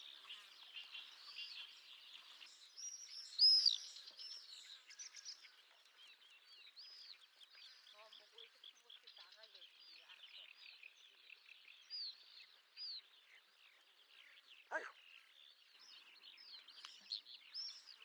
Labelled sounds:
Common Swift (Apus apus)
- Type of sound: call